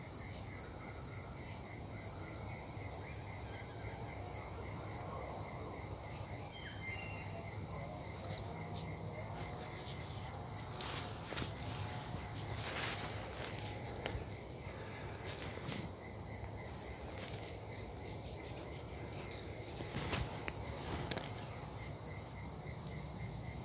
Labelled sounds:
Red-backed Fairywren (Malurus melanocephalus)
- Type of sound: song
- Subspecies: melanocephalus
- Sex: male
- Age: adult
- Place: Clontarf Environment Reserve, Moreton Bay Region, Queensland, Australia
- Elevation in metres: 0
- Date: 2020-03-21 17:35